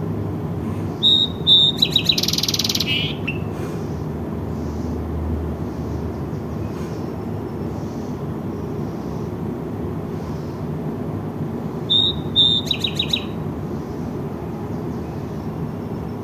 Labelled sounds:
Song Sparrow (Melospiza melodia)
- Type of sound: song